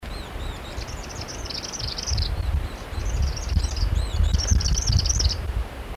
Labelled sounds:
Variegated Fairywren (Malurus lamberti)
- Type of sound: song
- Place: Queensland: Brisbane Forest Park, ca. 20 km W Brisbane, Australia
- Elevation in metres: 130
- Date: 2006-11-17 09:45
- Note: Tape ref. A 81-84